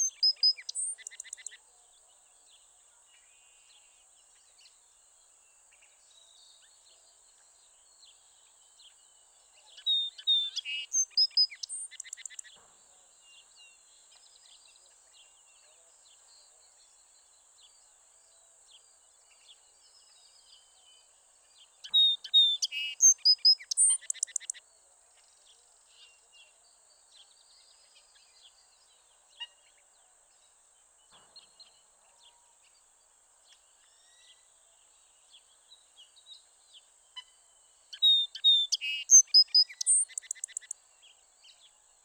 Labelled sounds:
Song Sparrow (Melospiza melodia)
- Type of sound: song